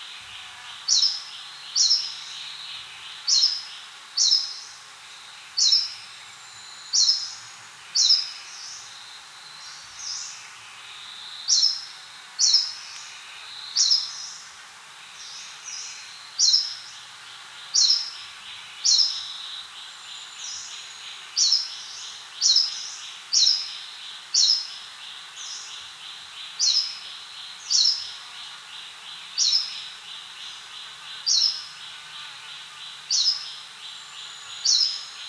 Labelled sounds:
Hume's Leaf Warbler (Phylloscopus humei)
- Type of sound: call